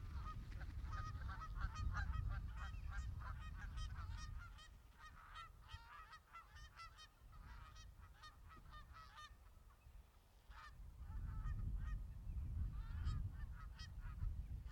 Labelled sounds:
Canada Goose (Branta canadensis)
- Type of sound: call